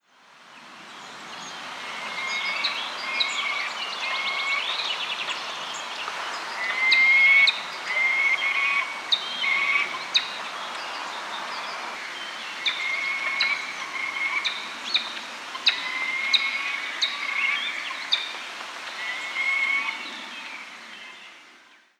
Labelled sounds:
Peregrine Falcon (Falco peregrinus)
- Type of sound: call
- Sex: female, male
- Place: Avesa, Verona, Veneto, Italy
- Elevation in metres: 100
- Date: 2018-03-24 11:00
- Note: male gives prey to female